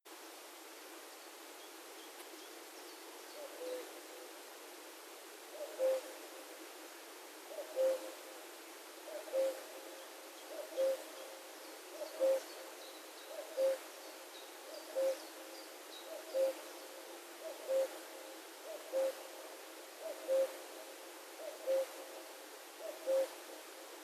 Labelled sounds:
Common Cuckoo (Cuculus canorus)
- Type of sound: song
- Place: East of awo-Senioren Haunstetten - near Augsburg, Germany
- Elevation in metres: 500
- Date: 2015-06-10 16:00
- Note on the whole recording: in mixed forest -- "sound was trapped"